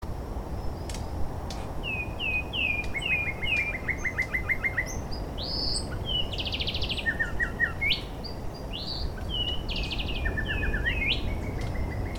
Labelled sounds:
Banded Wren (Thryophilus pleurostictus)
- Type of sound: song
- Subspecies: ravus
- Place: Santa Rosa NP, Guanacaste, Costa Rica
- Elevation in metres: 130
- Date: 2017-01-22 06:00